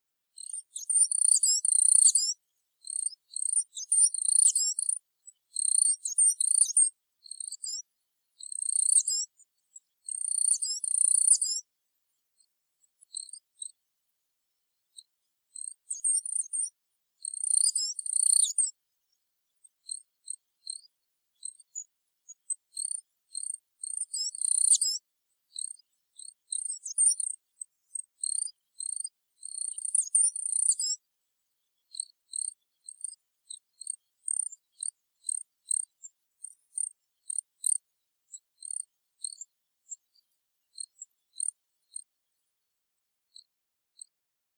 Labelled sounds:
Coal Tit (Periparus ater)
- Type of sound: call
- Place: Breitenau, Bas-Rhin, Alsace, France
- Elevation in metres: 500
- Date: 2015-04-07 14:09